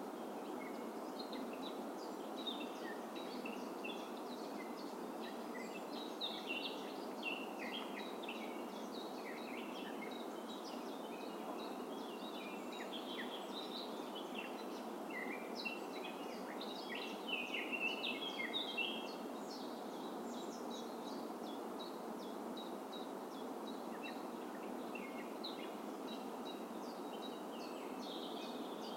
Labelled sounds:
Eurasian Blackcap (Sylvia atricapilla)
- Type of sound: song